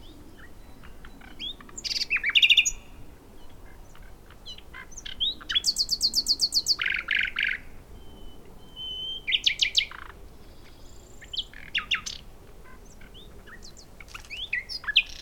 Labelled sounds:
Common Nightingale (Luscinia megarhynchos)
- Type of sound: song